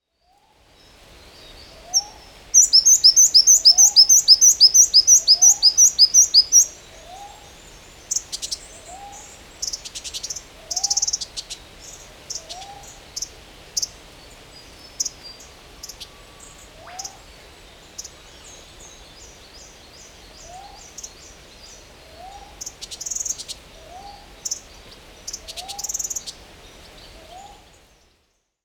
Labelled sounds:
White-browed Scrubwren (Sericornis frontalis)
- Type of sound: call, song
- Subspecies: laevigaster
- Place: Diggings Rd, Eungella, Queensland, Australia
- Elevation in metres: 850
- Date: 2018-09-08 18:30